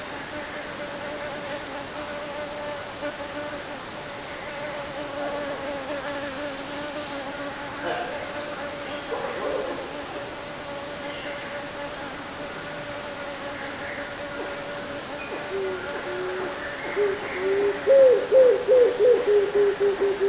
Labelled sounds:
Eastern Bronze-naped Pigeon (Columba delegorguei)
- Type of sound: song